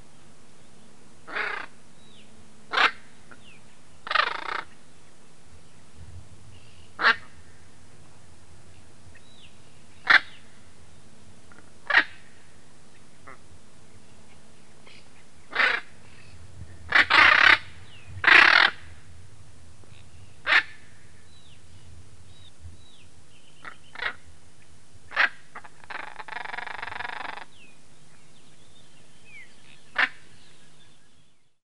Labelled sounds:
Hyacinth Macaw (Anodorhynchus hyacinthinus)
- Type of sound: call